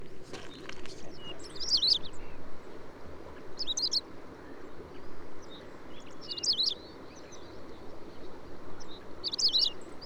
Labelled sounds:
Long-tailed Rosefinch (Carpodacus sibiricus)
- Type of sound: song
- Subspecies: sanguinolentus
- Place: Kamishihoro, Katō-gun, Hokkaido, Japan
- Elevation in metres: 240
- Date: 2011-06-08 11:08